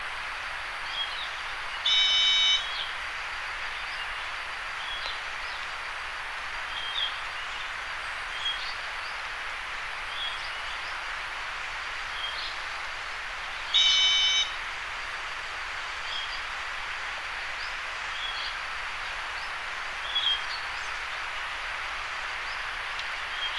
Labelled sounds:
White-eared Solitaire (Entomodestes leucotis)
- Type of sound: song
- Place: Coroico road, La Paz 1500 -, Bolivia
- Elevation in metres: 4500
- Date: 1994-12-28 09:00